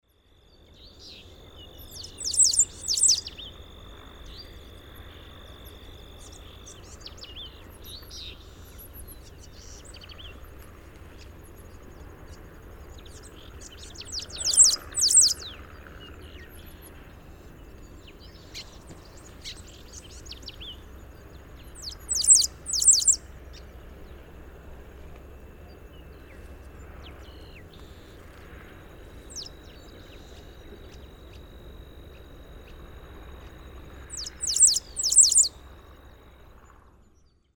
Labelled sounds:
Band-tailed Sierra Finch (Porphyrospiza alaudina)
- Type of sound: song
- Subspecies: humboldti
- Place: Guayas: "Ecuasal", near Salinas, Santa Elena Peninsula, Ecuador
- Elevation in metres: 10